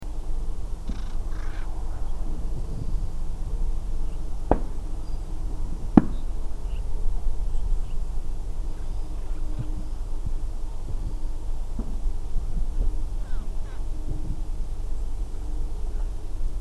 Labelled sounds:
Black-billed Magpie (Pica hudsonia)
- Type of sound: call
- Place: Wood Buffalo (near Fort McMurray), Division No. 16, Alberta, Canada
- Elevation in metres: 260
- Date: 2013-06-24 22:00